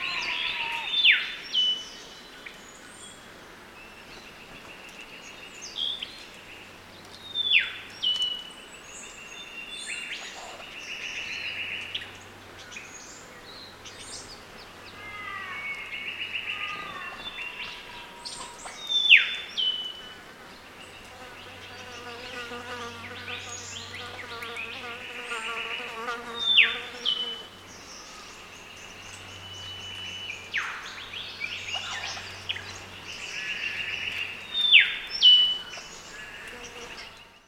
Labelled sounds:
Olive Whistler (Pachycephala olivacea)
- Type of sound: song